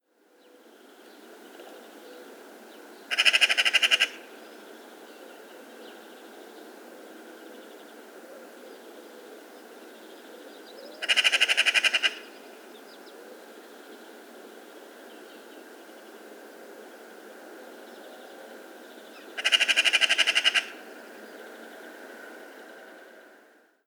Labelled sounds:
Eurasian Magpie (Pica pica)
- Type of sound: alarm call
- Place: Tychy Hetmańska (near Tychy), Tychy, śląskie, Poland
- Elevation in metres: 260
- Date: 2019-06-25 04:25